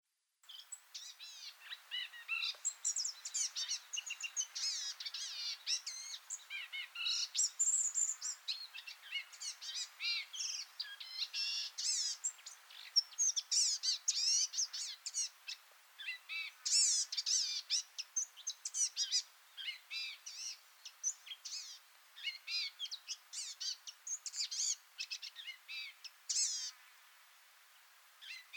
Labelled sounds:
Blue-grey Gnatcatcher (Polioptila caerulea)
- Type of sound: song
- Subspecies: obscura
- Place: La Corona Arriba, Sierra San Pedro Martir, Baja California, Mexico
- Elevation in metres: 2500
- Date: 2001-06-16